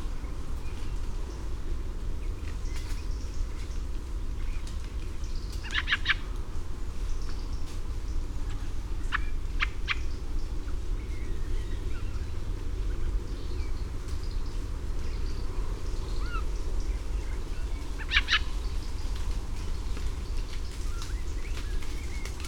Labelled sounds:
Fieldfare (Turdus pilaris)